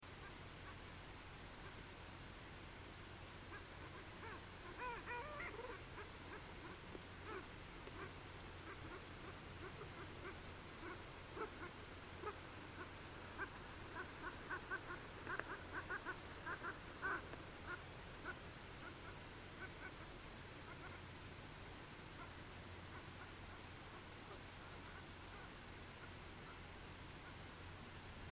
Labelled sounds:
Long-tailed Duck (Clangula hyemalis)
- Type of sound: nocturnal flight call
- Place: United States Caroline New York Nocturnal Flight Call Recording Station, United States
- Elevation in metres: 450
- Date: 2012-04-13